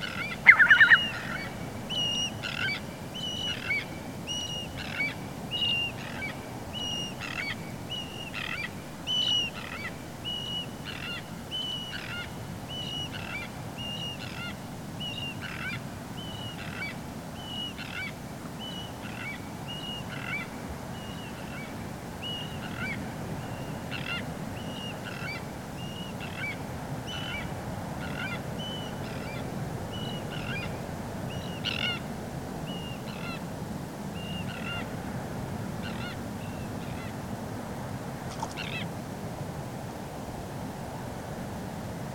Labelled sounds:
Sandwich Tern (Thalasseus sandvicensis)
- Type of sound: nocturnal flight call